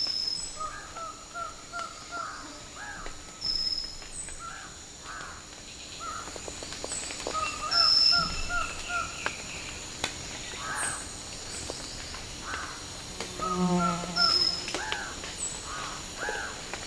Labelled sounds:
White-shouldered Antshrike (Thamnophilus aethiops)